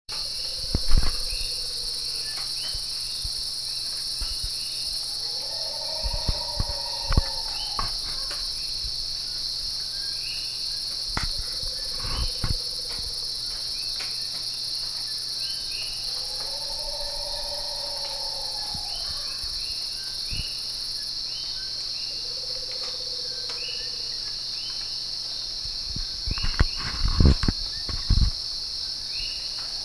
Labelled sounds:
Puerto Rican Owl (Gymnasio nudipes)
- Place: Florida, Sabana Hoyos, Arecibo, Puerto Rico
- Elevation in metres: 320
- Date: 2016-12-22 03:30